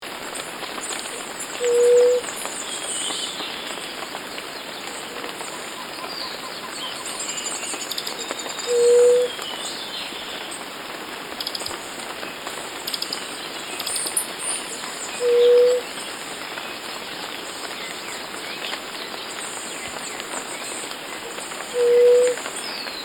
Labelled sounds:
Pallid Dove (Leptotila pallida)
- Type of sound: song
- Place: Ayampe, Manabi, Ecuador
- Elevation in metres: 50
- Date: 2008-01-16 08:00